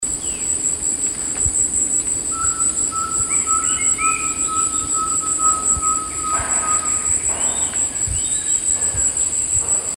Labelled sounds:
Rusty-belted Tapaculo (Liosceles thoracicus)
- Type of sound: song
- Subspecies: erithacus
- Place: Orellana: 'Maxus' road km 37 (27 km SSE Pompeya), Ecuador
- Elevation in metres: 250
- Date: 1994-07-17 08:30